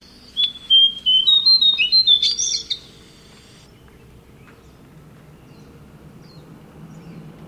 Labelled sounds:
Lesser Shortwing (Brachypteryx leucophris)
- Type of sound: song
- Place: Doi Ang Khang, North Western Thailand, Thailand
- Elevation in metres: 1400
- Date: 2011-12-04 07:00